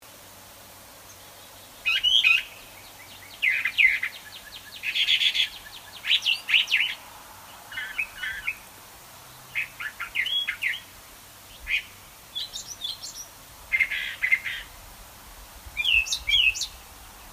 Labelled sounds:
Brown Thrasher (Toxostoma rufum)
- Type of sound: song
- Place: Tama (near Burlington), Des Moines, Iowa, United States
- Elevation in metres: 220
- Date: 2017-04-17 17:30
- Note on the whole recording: Typical songs from bird at edge of deciduous forest about 50ft above me. Same individual as XC373480. Amplified and high pass filter with Audacity